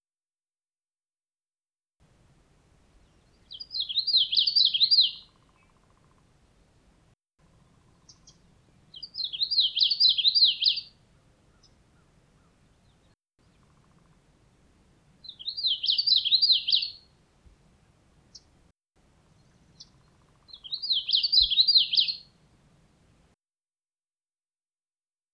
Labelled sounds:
Common Yellowthroat (Geothlypis trichas)
- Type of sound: song
- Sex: male
- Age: adult
- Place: Mallory Swamp, Lafayette County, Florida, United States
- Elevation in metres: 20
- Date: 2024-02-22 09:30
- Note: 2 seconds of silence added at beginning and end. Silence (.25 sec) inserted at three locations where 6 seconds were removed. Time between song phrases was approximately 10 seconds in each instance. Minimal noise reduction applied. Many males of the species were singing heartily throughout the Mallory Swamp Tract. This one was within 20 feet of the road, singing from atop a Titi (Cyrilla racemiflora)